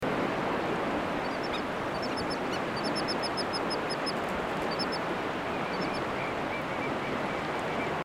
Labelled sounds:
Royal Tern (Thalasseus maximus)
- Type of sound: call
- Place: Caraguatatuba, Caraguatatuba, São Paulo, Brazil
- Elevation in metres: 0
- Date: 2022-06-12 07:00